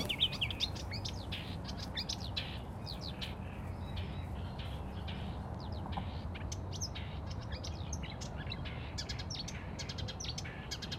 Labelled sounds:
Marsh Warbler (Acrocephalus palustris)
- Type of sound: song
- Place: Mykolaiv, Mykolaivs'kyi district, Lviv Oblast, Ukraine
- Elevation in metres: 280
- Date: 2023-06-11 20:00